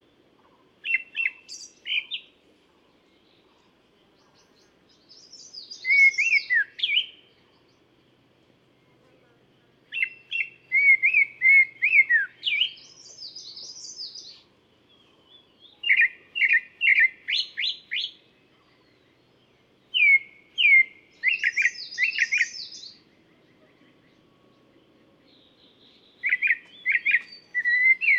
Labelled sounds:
Black-breasted Thrush (Turdus dissimilis)
- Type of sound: song
- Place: Baihualing, Gaoligongshan, Yunnan, China
- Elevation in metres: 2600
- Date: 2014-04-24 16:49
- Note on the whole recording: Singing in the afternoon. Background singer perhaps Phylloscopus davisoni